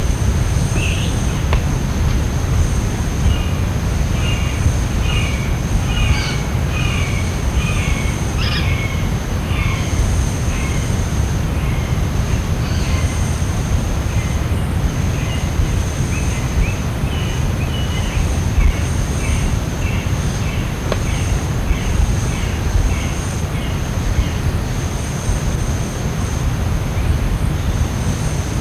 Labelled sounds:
Pohnpei Kingfisher (Todiramphus reichenbachii)
- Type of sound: call
- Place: The Village Eco-Lodge, Pohnpei, Federated States of Micronesia, Micronesia
- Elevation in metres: 30